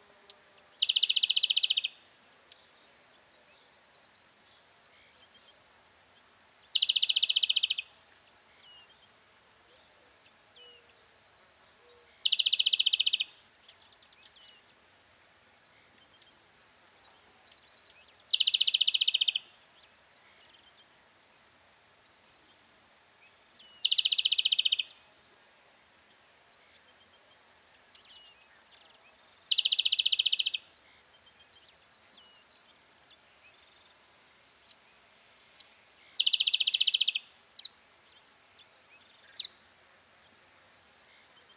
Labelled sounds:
Rufous-winged Sparrow (Peucaea carpalis)
- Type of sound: song